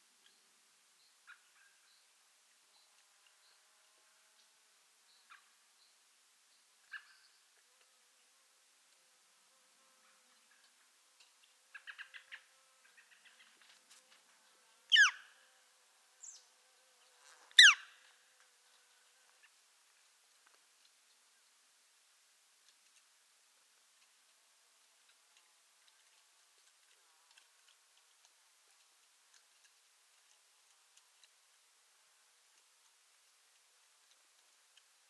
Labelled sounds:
Northern Flicker (Colaptes auratus)
- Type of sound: call